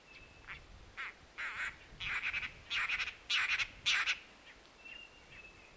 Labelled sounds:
Broad-billed Roller (Eurystomus glaucurus)
- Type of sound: call
- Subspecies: afer
- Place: Parc National de la Comoé, northern area., Ivory Coast
- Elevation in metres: 260
- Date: 2016-05-02 08:00